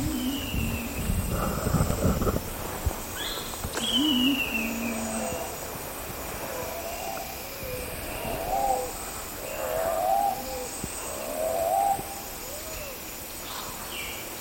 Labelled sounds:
Sultan's Cuckoo-Dove (Macropygia doreya)
- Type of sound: song